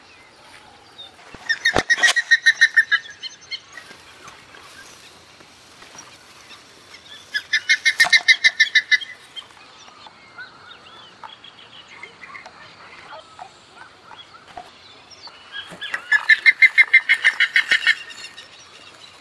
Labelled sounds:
Plumbeous Ibis (Theristicus caerulescens)
- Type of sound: alarm call
- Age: adult
- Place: Piscicultura - Goiânia, Goiânia, Goiás, Brazil
- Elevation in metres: 700
- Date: 2021-09-14 6:53